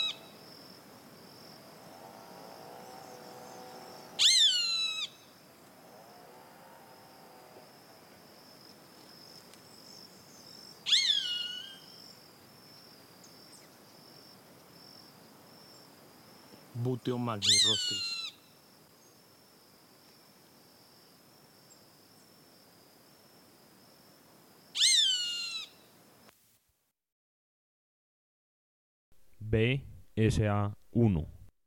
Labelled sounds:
Roadside Hawk (Rupornis magnirostris)
- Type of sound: song